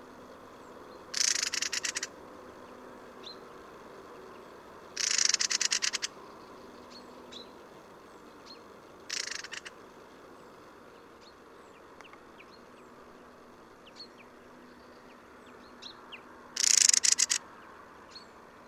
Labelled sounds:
Mistle Thrush (Turdus viscivorus)
- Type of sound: call